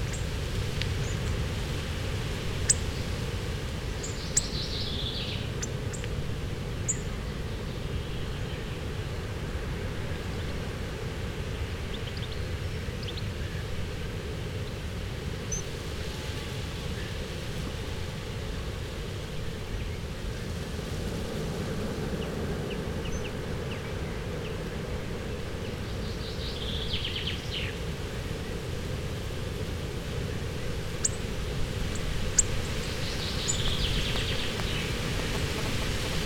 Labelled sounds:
Hawfinch (Coccothraustes coccothraustes)
- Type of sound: call